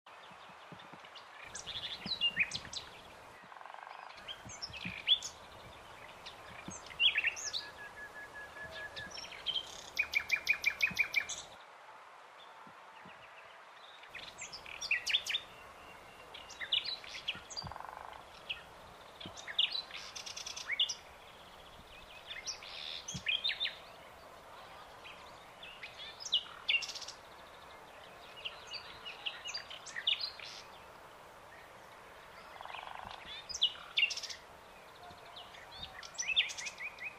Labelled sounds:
Common Nightingale (Luscinia megarhynchos)
- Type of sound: song
- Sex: male
- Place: parque de las corchuelas, dos hermanas, sevilla, andalucía, Spain
- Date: 2015-05-04
- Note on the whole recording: Gran parque periurbano con varios arroyos, pinos, encinas, y mucho matorral sobre todo de lentisco